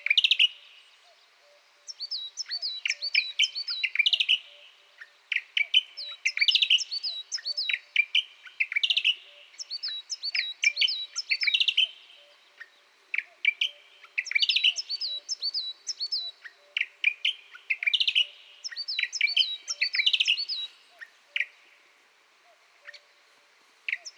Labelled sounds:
Gray's Grasshopper Warbler (Helopsaltes fasciolatus)
- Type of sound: song